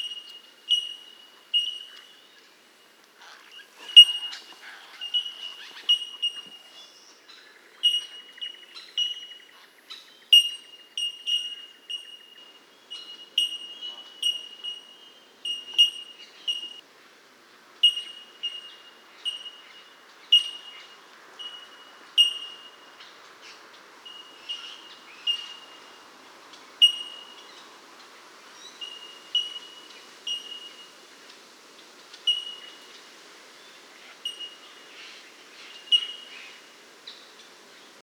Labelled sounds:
Bell Miner (Manorina melanophrys)
- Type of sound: call